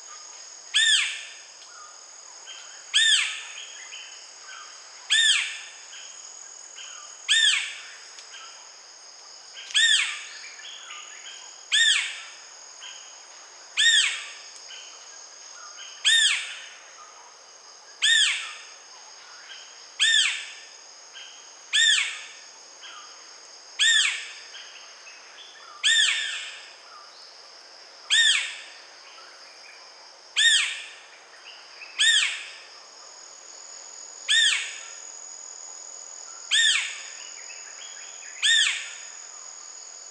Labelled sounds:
Blue-winged Pitta (Pitta moluccensis)